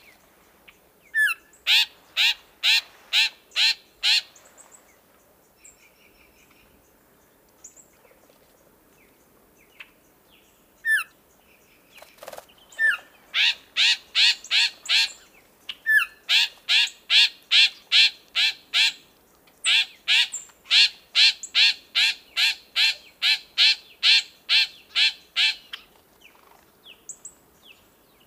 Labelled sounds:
Audubon's Oriole (Icterus graduacauda)
- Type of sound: call